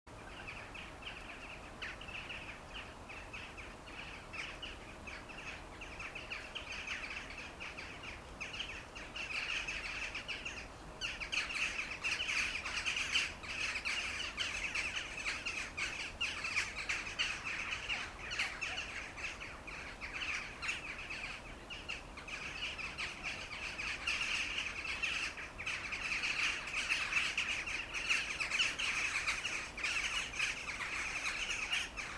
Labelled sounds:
Western Jackdaw (Coloeus monedula)
- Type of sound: call
- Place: paseo de san juan de aznalfarache, sevilla, andalucía, Spain
- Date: 2015-12-29
- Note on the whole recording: Parte 1 de 3. XC297696 primera parte. XC297697 segunda parte. XC297698 tercera parte. Un dormidero comunal de garcilla bueyera y grajilla ubicado en un grupo de álamos blancos a la orilla del río Guadalquivir. Las grajillas empiezan a llegar primero y antes de ubicarse en los árboles donde duermen ejecutan vuelos de reconocimiento alrededor de toda la zona y socializan, mientras las garcillas empiezan a llegar más tarde y de forma directa. Éstos se puede observar a lo largo de la grabación dividida en tres partes. La primera de ellas está identificada como de grajilla, la segunda como songscape y la tercera como garcilla bueyera, para que el audio quede reflejado en cualquier búsqueda de archivos que se pueda hacer. El lugar, además, es frecuentado por personas y perros pues hay un paseo fluvial, y las aves muestran una gran tolerancia sin prácticamente espantarse ante nadie